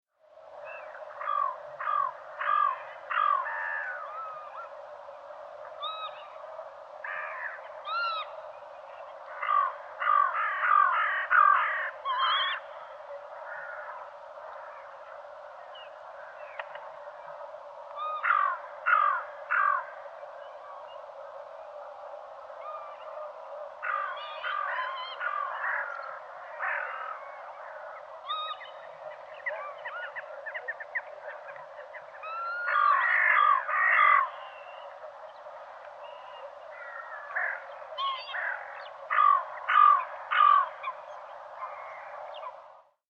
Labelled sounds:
Hooded Crow (Corvus cornix)